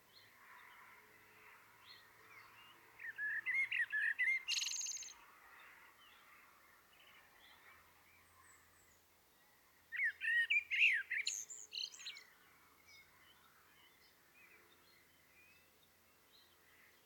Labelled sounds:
Common Blackbird (Turdus merula)
- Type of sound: song